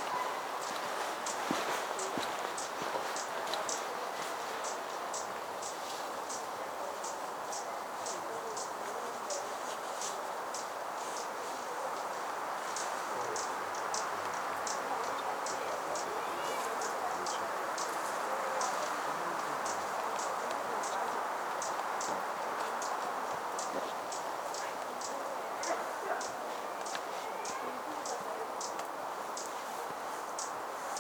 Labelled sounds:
Yellow-bellied Bush Warbler (Horornis acanthizoides)
- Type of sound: call